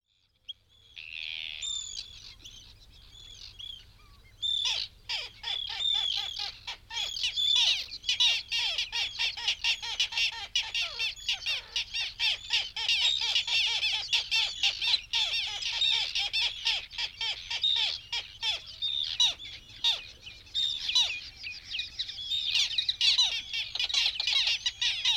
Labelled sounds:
Little Gull (Hydrocoloeus minutus)
- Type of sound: call, flight call
- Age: adult
- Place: Robertsfors Ö, Robertsfors Municipality, Västerbottens län, Sweden
- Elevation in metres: 0
- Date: 2022-07-12 22:00